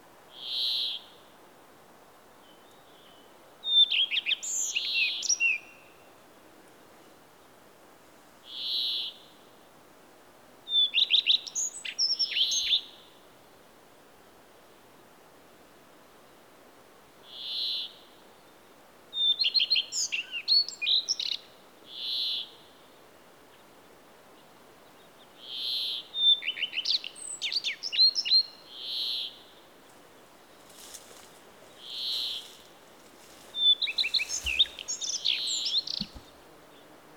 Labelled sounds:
Common Redstart (Phoenicurus phoenicurus)
- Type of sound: song